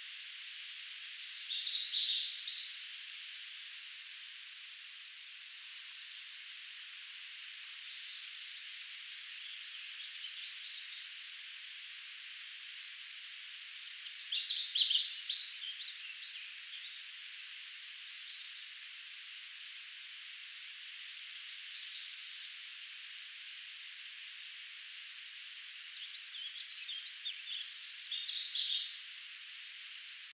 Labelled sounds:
Canada Warbler (Cardellina canadensis)
- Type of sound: song